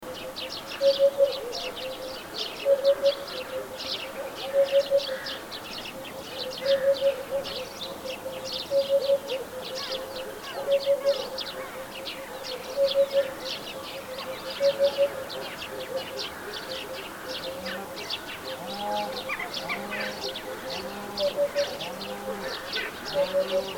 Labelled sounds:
Eurasian Hoopoe (Upupa epops)
- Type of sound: song
- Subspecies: epops
- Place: nr Mongolica Hotel, Songino Khairkhan, Ulaanbaatar, Mongolia
- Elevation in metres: 1200
- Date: 2017-05-24 05:12